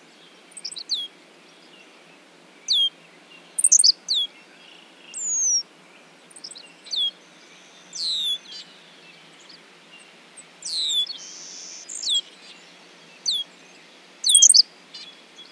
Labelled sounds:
Henslow's Sparrow (Centronyx henslowii)
- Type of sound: song